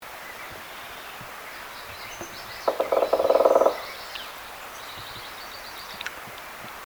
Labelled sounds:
Northern Flicker (Colaptes auratus)
- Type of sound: drumming
- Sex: female
- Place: Elko County, Nevada, United States
- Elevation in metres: 2000
- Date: 2018-07-07 06:30
- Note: Slightly different drum than male. On a dead tree with male right next to it, about 90ft away in riparian corridor